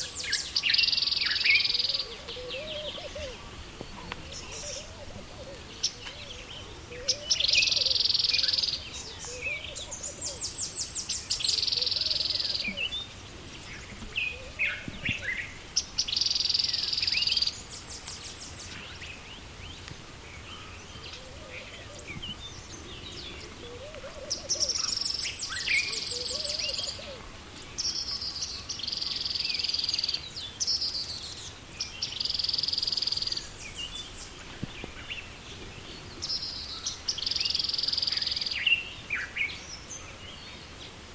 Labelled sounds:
Namaqua Warbler (Phragmacia substriata)
- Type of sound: song